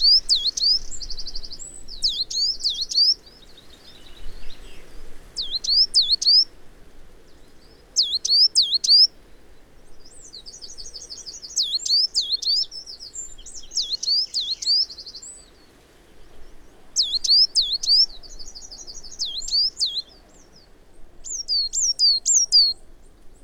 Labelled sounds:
Coal Tit (Periparus ater)
- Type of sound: call, song
- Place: Ryedale District (near West Lutton), North Yorkshire, England, United Kingdom
- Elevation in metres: 90
- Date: 2017-06-23 07:55
- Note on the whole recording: Coal tit song ... not filtered ... parabolic ... background noise